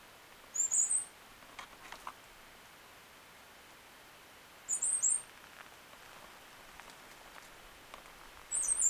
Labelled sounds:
Wrenthrush (Zeledonia coronata)
- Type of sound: song
- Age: adult
- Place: Olá District, Coclé Province, Panama
- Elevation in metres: 1600
- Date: 2018-10-05 10:30